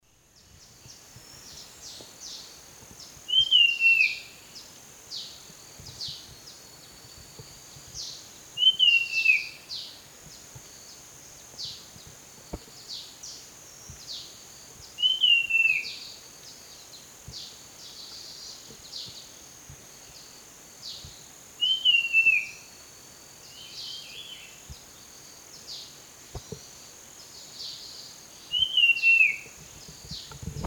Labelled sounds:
Puff-throated Babbler (Pellorneum ruficeps)
- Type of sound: song
- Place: Cuc Phuong National Park, Nho Quan District, Ninh Binh province, Vietnam
- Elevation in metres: 300
- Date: 2013-02-27 00:00